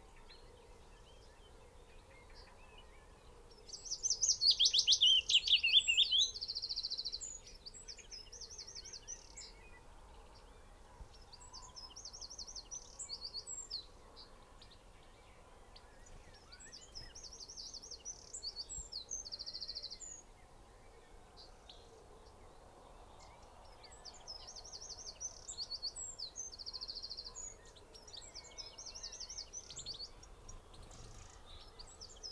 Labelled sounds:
Willow Warbler (Phylloscopus trochilus)
- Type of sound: song